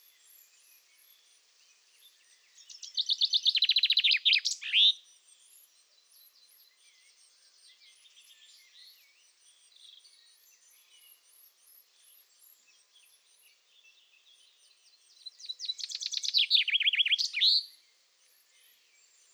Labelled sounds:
Common Chaffinch (Fringilla coelebs)
- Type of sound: song